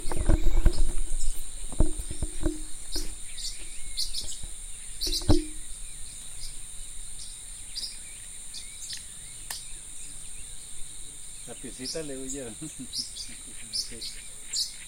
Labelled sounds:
Spectacled Parrotlet (Forpus conspicillatus)
- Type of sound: song
- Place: Guaduas, Cundinamarca, Colombia
- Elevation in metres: 1400
- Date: 2017-02-09 07:30
- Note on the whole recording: A small group about 5 individuals was detected in the trail in a fruiting tree near a coffee crop. Recording distance was 5 meters